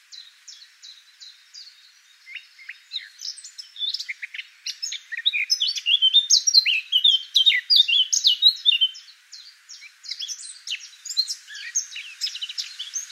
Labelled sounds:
Eurasian Blackcap (Sylvia atricapilla)
- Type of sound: song